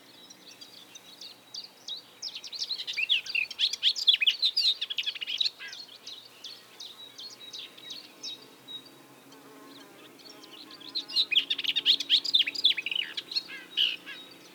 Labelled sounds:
Hume's Whitethroat (Curruca althaea)
- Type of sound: song